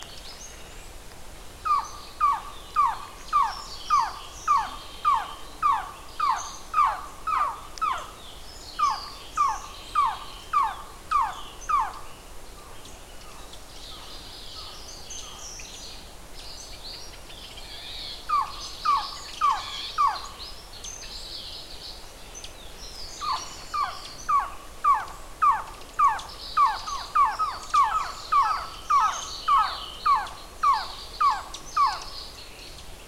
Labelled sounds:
Mountain Trogon (Trogon mexicanus)
- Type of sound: song
- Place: Floripondio road, Volcan de Nieve, Jalisco, Mexico
- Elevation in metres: 2400
- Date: 2002-03-25 08:30
- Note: ID certainty 100%. (Archiv. tape 141 side A track 37 seq. C)